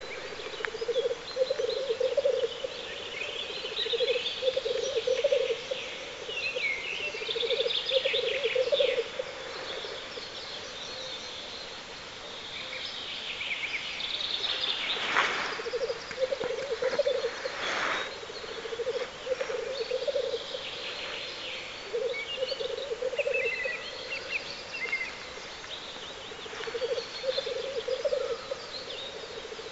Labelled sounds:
Black Grouse (Lyrurus tetrix)
- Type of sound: song
- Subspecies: tetrix
- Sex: male
- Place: Zavolzhe, Russian Federation
- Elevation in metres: 120
- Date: 2010-05-03